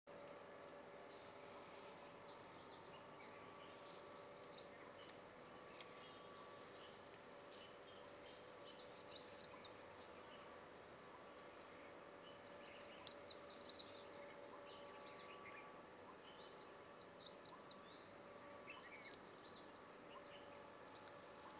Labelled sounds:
Purple Sunbird (Cinnyris asiaticus)
- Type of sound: alarm call, call, flight call, song
- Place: Bhusawal, Jalgaon, Maharashtra, India
- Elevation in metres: 220
- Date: 2018-03-01